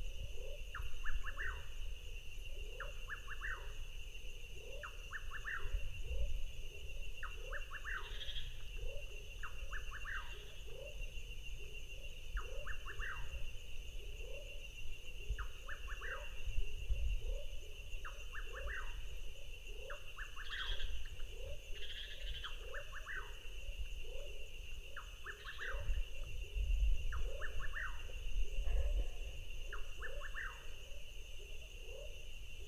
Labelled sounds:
Rufous Nightjar (Antrostomus rufus)
- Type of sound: song